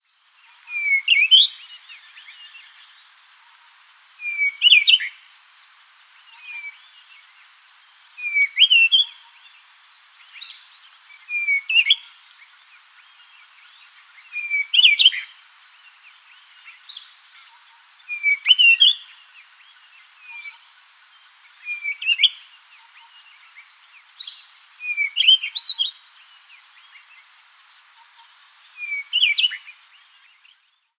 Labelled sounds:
Cape Robin-Chat (Cossypha caffra)
- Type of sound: song
- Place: Bathurst, Kap River District, Eastern Cape, South Africa
- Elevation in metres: 190
- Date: 2017-02-03 07:05